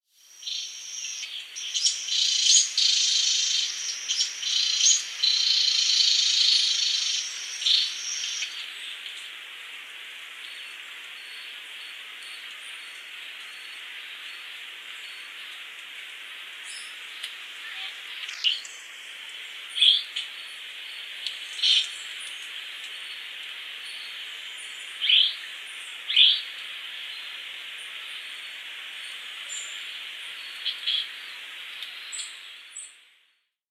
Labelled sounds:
Slaty Gnateater (Conopophaga ardesiaca)
- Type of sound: song?
- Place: Manu Andean Slope, Cuzco, Peru
- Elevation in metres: 1000
- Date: 1995-06-27 07:00
- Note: ID certainty 100%. (Archiv. tape 30 side B track 30 seq. A)